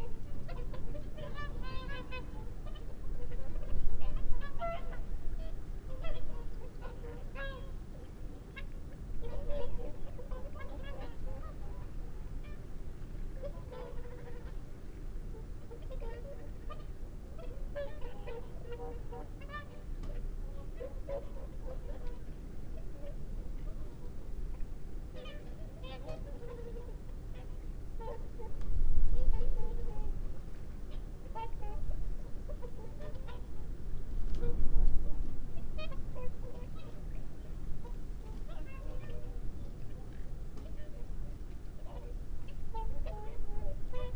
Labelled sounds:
Whooper Swan (Cygnus cygnus)